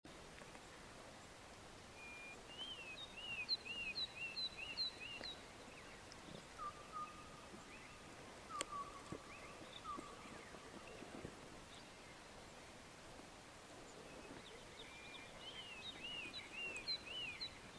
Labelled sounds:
Forest Rock Thrush (Monticola sharpei)
- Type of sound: song
- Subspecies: bensoni
- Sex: male
- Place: Jardin du Roy, Ranohira, Ihosy, Fianarantsoa, Madagascar
- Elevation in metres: 800
- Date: 2013-11-16 05:30
- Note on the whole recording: Singing atop one of the chalets, and quite different to Forest Rock-thrush; I can't believe the lumping is correct, habitat is also different and they look paler to me